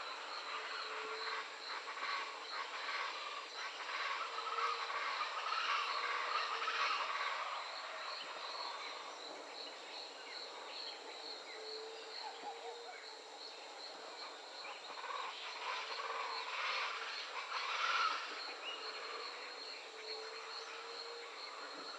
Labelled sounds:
White-bellied Chachalaca (Ortalis leucogastra)
- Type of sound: song